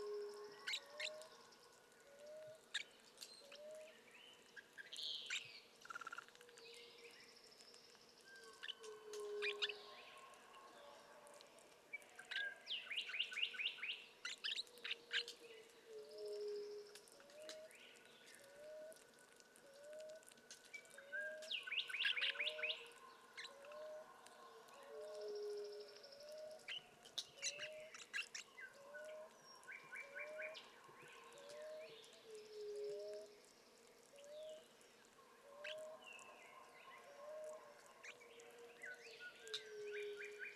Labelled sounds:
Mexican Parrotlet (Forpus cyanopygius)
- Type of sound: call
- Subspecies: cyanopygius
- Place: Minas Nuevas, Álamos, Sonora, Mexico
- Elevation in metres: 400
- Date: 2018-05-15 06:00
- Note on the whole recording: At first, four birds, with quiet contact calls while feeding in a fig tree, then gradually more birds arriving, about 15 by the end, with a few louder outbursts among them and louder calls of arriving birds; louder periods after 4:16 (including regular wingbeats) to 6:00, after 7:08 to 7:54, 9:01 to 9:20, 9:45 to 10:00, and 10:14 to 11:20; interval shortened at 10:14; Arroyo Aguamarina; second recording at this tree (first is XC447675)